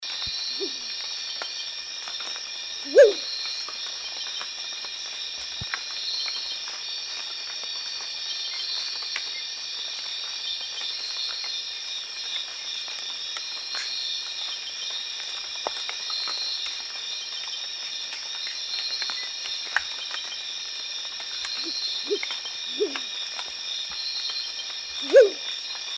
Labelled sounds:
Mottled Owl (Strix virgata)
- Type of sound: call
- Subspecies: centralis
- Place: Rancho Naturalista, Costa Rica
- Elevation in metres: 950
- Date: 2014-01-09 20:00